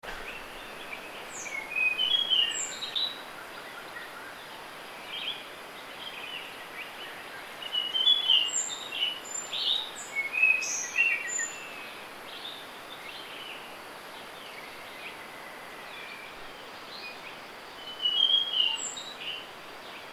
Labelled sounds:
Orange Ground Thrush (Geokichla gurneyi)
- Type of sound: song
- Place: Woodbush Forest Reserve, Mopani, Limpopo, South Africa
- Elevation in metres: 1400
- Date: 2019-01-05 05:40